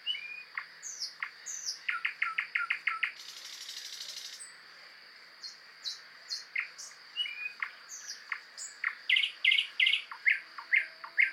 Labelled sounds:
Thrush Nightingale (Luscinia luscinia)
- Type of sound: song